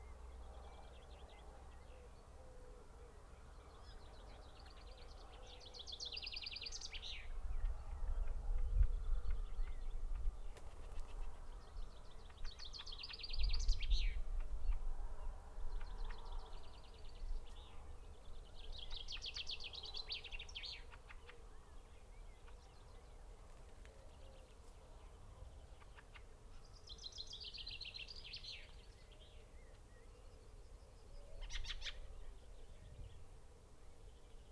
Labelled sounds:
Fieldfare (Turdus pilaris)
- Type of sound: call, flight call
- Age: adult
- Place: Ryedale District, (near Helperthorpe), North Yorkshire, England, United Kingdom
- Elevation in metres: 80
- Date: 2020-03-25 06:02
- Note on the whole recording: Fieldfare call ... DPA 4060s to Zoom H5 ... not filtered ... background noise ... lav mics clipped to twigs